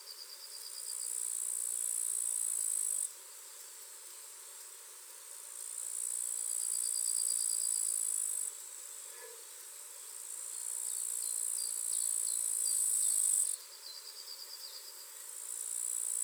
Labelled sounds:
Common Chiffchaff (Phylloscopus collybita)